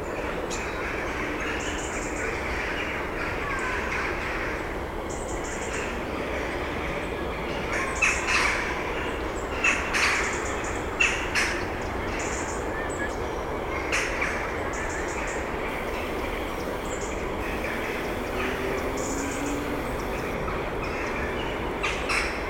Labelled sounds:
Western Jackdaw (Coloeus monedula)